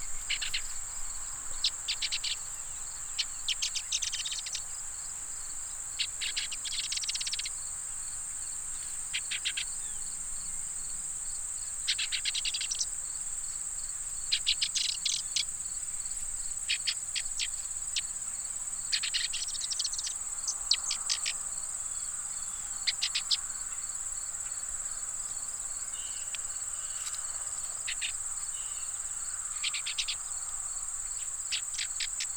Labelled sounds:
Sedge Wren (Cistothorus stellaris)
- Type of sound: subsong
- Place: Upper Moreland Township (near Bryn Athyn), Montgomery County, Pennsylvania, United States
- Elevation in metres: 80
- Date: 2016-09-18 11:29